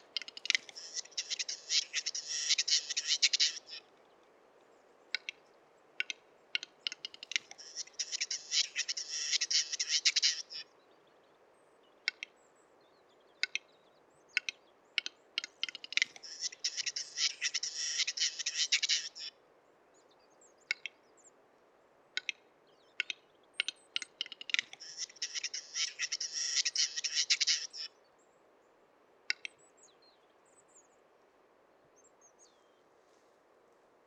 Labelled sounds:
Western Capercaillie (Tetrao urogallus)